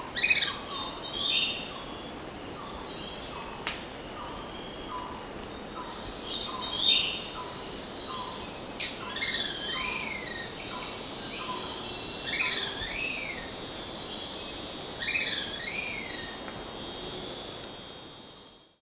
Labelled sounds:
Stub-tailed Spadebill (Platyrinchus cancrominus)